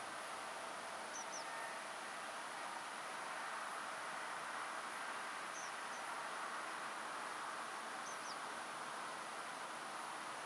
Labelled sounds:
Tree Pipit (Anthus trivialis)
- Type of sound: nocturnal flight call
- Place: Châlons-en-Champagne, Marne, Grand Est, France
- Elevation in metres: 80
- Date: 2020-08-17 06:00